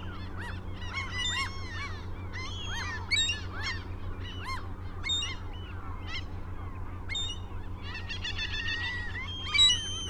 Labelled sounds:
Common Gull (Larus canus)